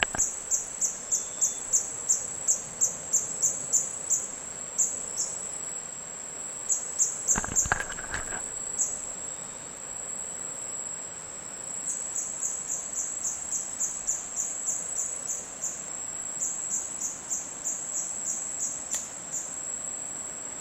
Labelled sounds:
Blue-chested Hummingbird (Polyerata amabilis)
- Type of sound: call
- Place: La Chocoana, Guachalito, Nuquí, Chocó, Colombia
- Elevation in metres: 30
- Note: In forest, within an hour of dawn